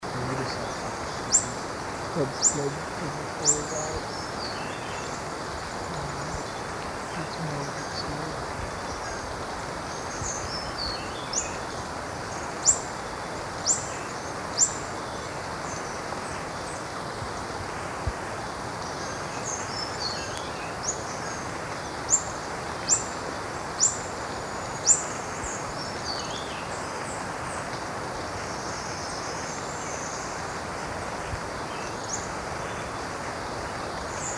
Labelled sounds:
Yellow-olive Flatbill (Tolmomyias sulphurescens)
- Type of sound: call
- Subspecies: peruvianus
- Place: Zamora-Chinchipe: Río Bombuscaro, Ecuador
- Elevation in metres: 1000
- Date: 1994-10-23 06:00